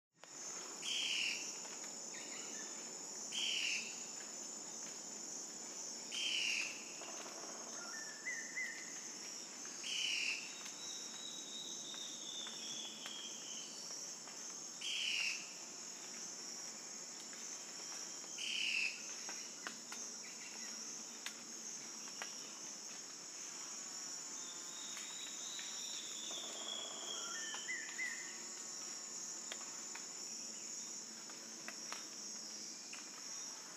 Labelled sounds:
Snethlage's Tody-Tyrant (Hemitriccus minor)
- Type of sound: song
- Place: Manacapuru, Amazonas, Brazil
- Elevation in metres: 30
- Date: 2014-07-18 07:30